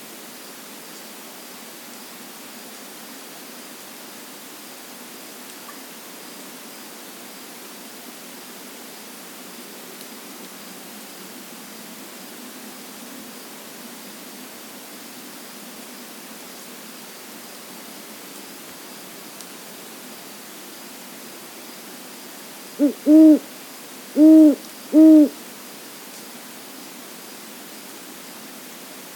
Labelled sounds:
Great Horned Owl (Bubo virginianus)
- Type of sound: song